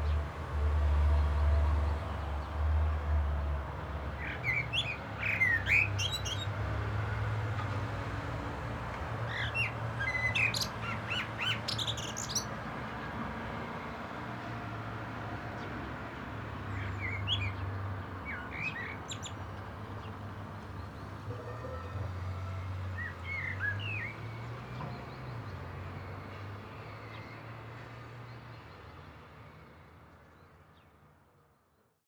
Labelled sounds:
Common Blackbird (Turdus merula)
- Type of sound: song